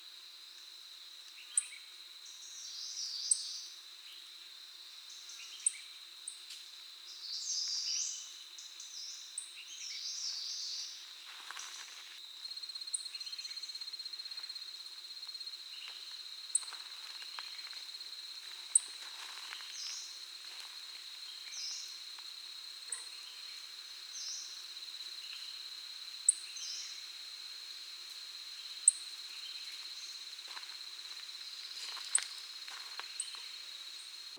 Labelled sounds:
Tristram's Bunting (Emberiza tristrami)
- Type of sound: call
- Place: Tian Chi, Jian Feng Ling, Hainan, China
- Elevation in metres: 800
- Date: 2017-12-08 11:30
- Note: Mature evergreen broadleaf secondary woodland. Normalised, 12dB HP filt at 3kHz